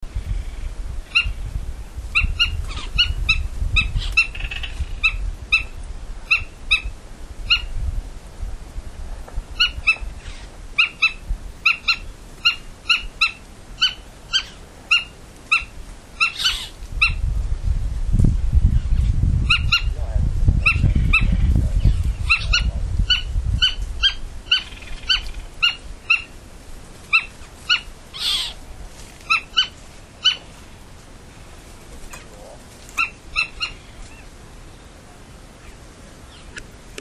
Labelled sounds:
Micronesian Megapode (Megapodius laperouse)
- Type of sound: call
- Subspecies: laperouse
- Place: Guguan, Micronesia
- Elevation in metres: 100